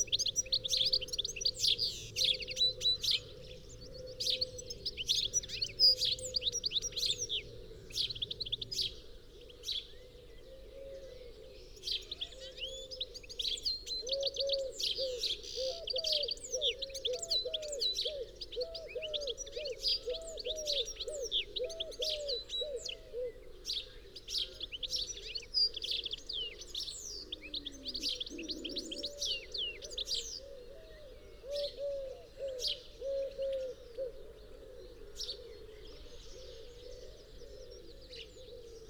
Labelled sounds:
European Goldfinch (Carduelis carduelis)
- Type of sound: song